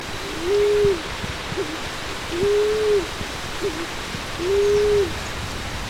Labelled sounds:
Scaled Pigeon (Patagioenas speciosa)
- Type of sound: song
- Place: Camturama area, Amazonas, Venezuela
- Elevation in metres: 50
- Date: 1997-03-28 16:00
- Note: ID certainty 100%. (Archiv. tape 58 side B track 11 seq. A)